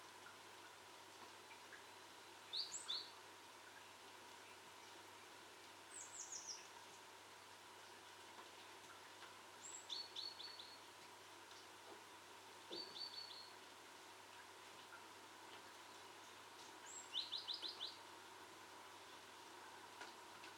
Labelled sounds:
Great Tit (Parus major)
- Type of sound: song
- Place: Edsgatan, Karlstad, Värmlands län, Sweden
- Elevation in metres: 60
- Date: 2020-10-11 07:30
- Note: Amplified, high pass filter